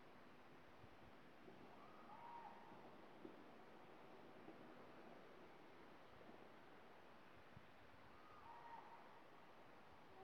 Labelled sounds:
Common Crane (Grus grus)
- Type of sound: call